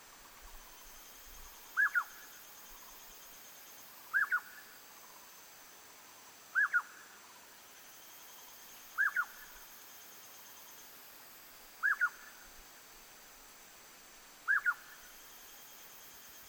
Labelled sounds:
Black-necklaced Scimitar Babbler (Erythrogenys erythrocnemis)
- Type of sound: song